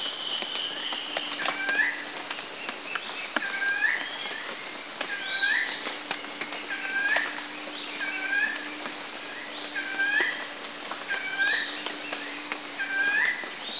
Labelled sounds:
Ruddy Foliage-gleaner (Clibanornis rubiginosus)
- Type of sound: call
- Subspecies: brunnescens
- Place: Rio Bigal Biological Reserve, Orellana, Ecuador
- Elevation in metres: 950
- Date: 2017-11-04 07:00